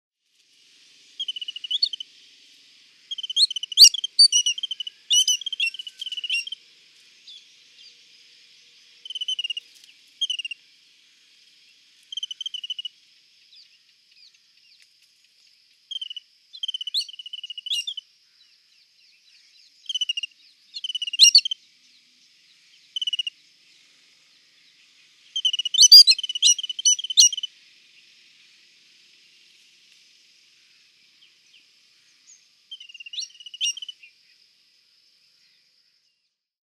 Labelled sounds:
Yellow-billed Babbler (Argya affinis)
- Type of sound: call
- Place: Near Munthal, Theni County, Tamil Nadu, India
- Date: 2017-04-14 8:00